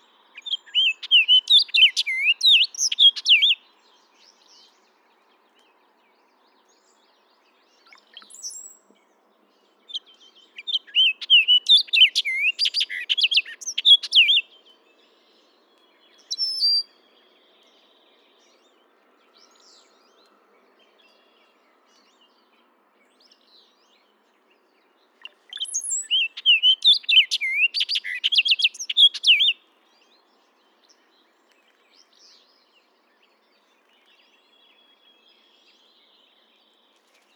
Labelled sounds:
Orchard Oriole (Icterus spurius)
- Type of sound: song